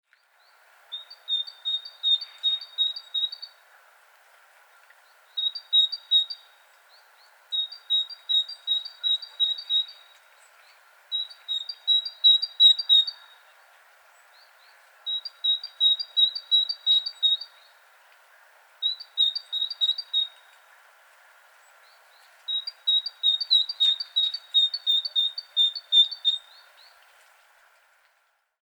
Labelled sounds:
Great Tit (Parus major)
- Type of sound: song
- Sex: male
- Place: Gmina Lipowiec Kościelny, Mława County, Masovian Voivodeship, Poland
- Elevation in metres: 160
- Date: 2014-02-21 10:30